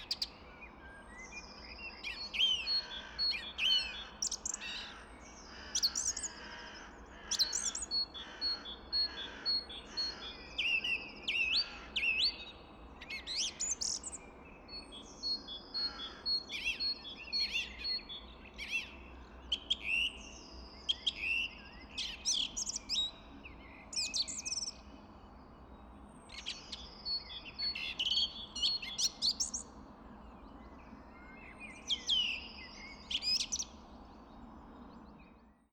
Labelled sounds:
Song Thrush (Turdus philomelos)
- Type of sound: song